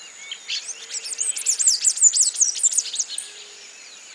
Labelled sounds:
Palm Tanager (Thraupis palmarum)
- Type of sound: song
- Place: Vidal Ramos, Santa Catarina, Brazil
- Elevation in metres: 360
- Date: 2012-10-30 09:26